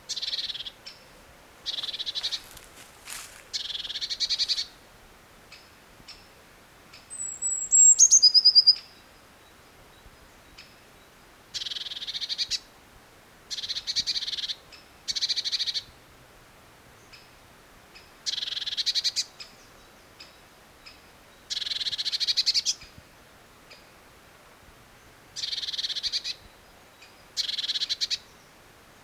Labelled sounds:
Eurasian Blue Tit (Cyanistes caeruleus)